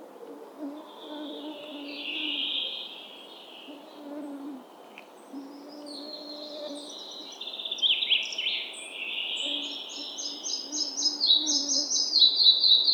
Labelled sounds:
Red-breasted Flycatcher (Ficedula parva)
- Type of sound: song